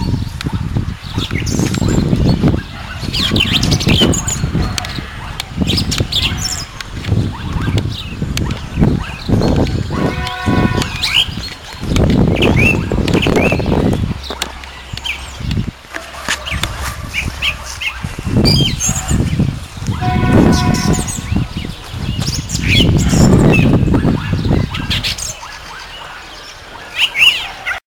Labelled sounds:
Song Thrush (Turdus philomelos)
- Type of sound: song